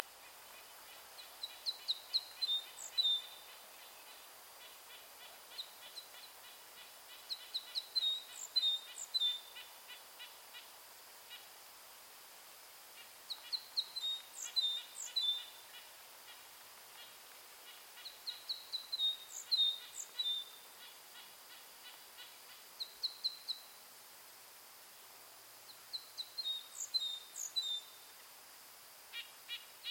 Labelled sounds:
Red Crossbill (Loxia curvirostra)
- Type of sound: call, flight call, song
- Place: Muller Hill Rd, Muller Hill State Forest, Madison County, New York, United States
- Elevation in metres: 600
- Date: 2006-08-06 08:30